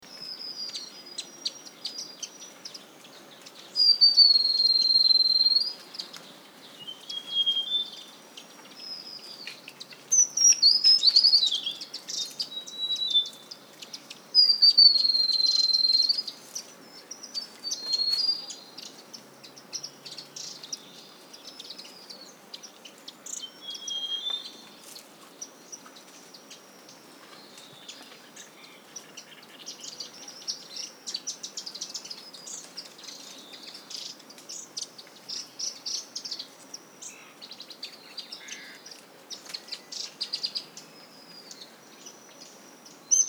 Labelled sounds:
Yellow-throated Fulvetta (Schoeniparus cinereus)
- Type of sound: call
- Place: Arunachal Pradesh, India
- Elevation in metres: 1500
- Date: 2013-04-09 15:00
- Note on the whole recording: Several different vocalisations (short trills) from this species